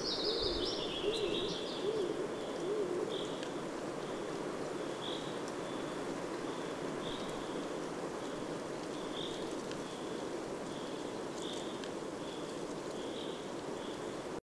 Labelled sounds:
Stock Dove (Columba oenas)
- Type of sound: song